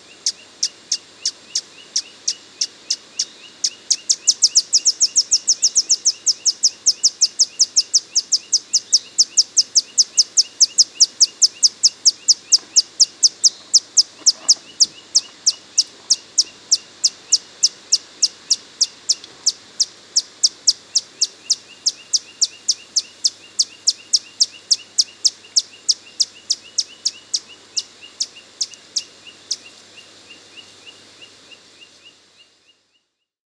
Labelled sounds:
Rufous-tailed Hummingbird (Amazilia tzacatl)
- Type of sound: call